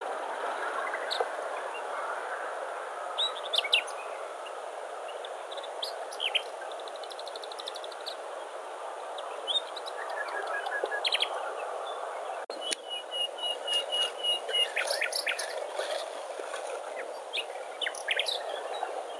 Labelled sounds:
Common Nightingale (Luscinia megarhynchos)
- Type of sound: song
- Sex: male
- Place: Rochefort, Namur, Région wallonne, Belgium
- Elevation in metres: 180
- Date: 2016-05-07 15:14